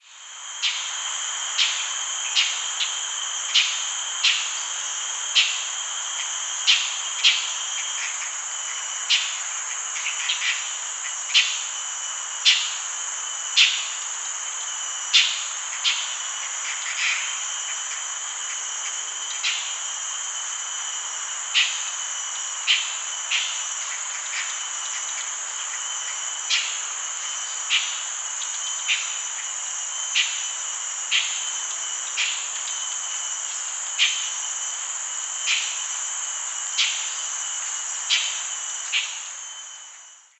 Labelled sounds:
Oriental Dollarbird (Eurystomus orientalis)
- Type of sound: call
- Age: adult
- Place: Dairy Farm Nature Park, Singapore
- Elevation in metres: 50
- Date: 2020-10-18 11:00